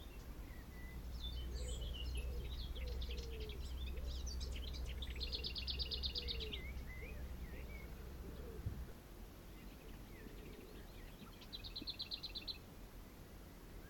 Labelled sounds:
Lesser Whitethroat (Curruca curruca)
- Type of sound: song
- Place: Region Hannover (near Uetze), Niedersachsen, Germany
- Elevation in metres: 60
- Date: 2021-04-30 20:15